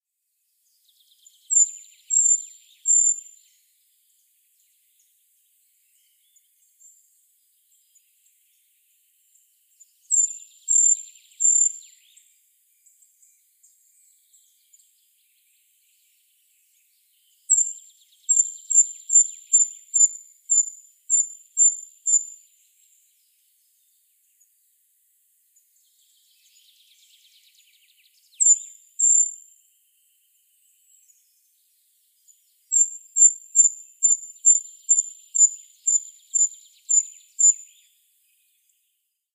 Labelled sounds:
Eurasian Treecreeper (Certhia familiaris)
- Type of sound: call
- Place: Riesewohld, Dithmarschen, Schleswig-Holstein, Germany
- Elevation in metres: 40
- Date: 2011-04-07
- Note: In mixed dedicuous forest